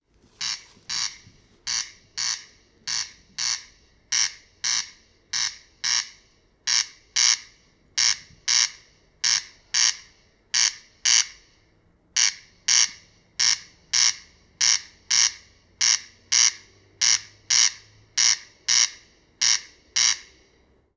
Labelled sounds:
Corn Crake (Crex crex)
- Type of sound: song
- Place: Ängsbacka, Umeå Municipality, Västerbottens län, Sweden
- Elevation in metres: 0
- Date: 2019-07-14 22:00